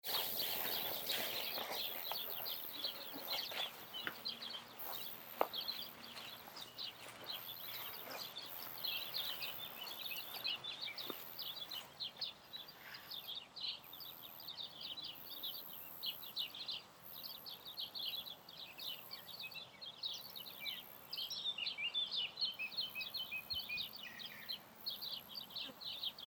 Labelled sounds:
Italian Sparrow (Passer italiae)
- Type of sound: song
- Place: Riazzino, Locarno, Ticino, Switzerland
- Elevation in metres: 200
- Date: 2017-06-19 09:00